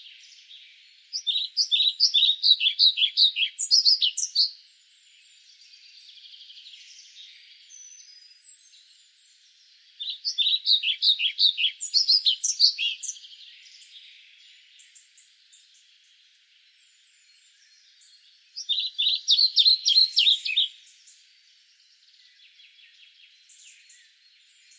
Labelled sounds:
European Pied Flycatcher (Ficedula hypoleuca)
- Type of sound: song